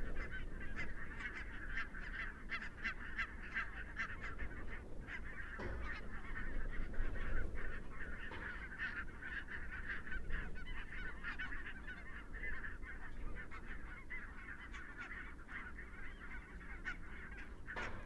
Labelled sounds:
Barnacle Goose (Branta leucopsis)